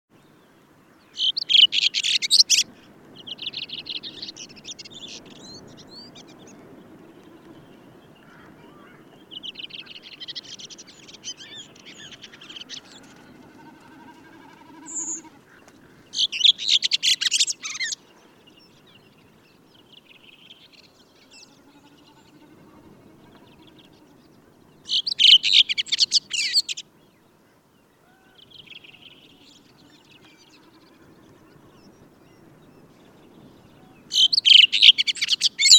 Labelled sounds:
Redwing (Turdus iliacus)
- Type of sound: song
- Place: Mývatn, Iceland
- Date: 2011-05-30 06:21